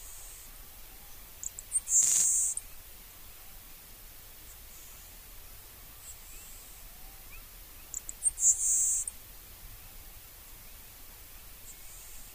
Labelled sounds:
LeConte's Sparrow (Ammospiza leconteii)
- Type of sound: song